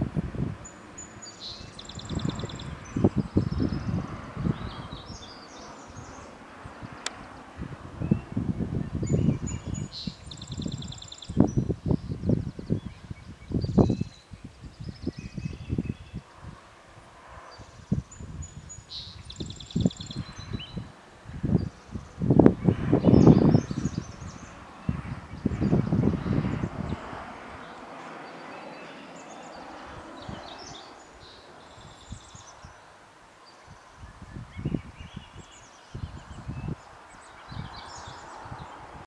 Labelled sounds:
Magnolia Warbler (Setophaga magnolia)
- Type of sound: song
- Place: Davenport, Santa Cruz County, California, United States
- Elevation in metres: 20
- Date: 2015-06-06 8:30